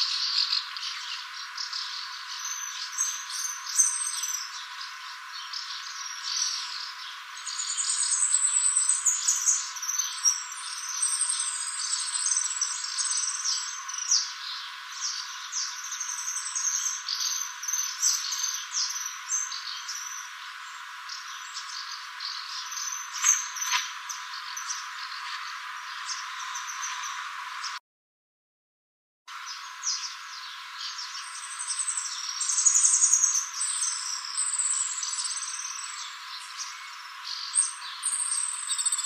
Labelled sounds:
Little Swift (Apus affinis)
- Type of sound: flight call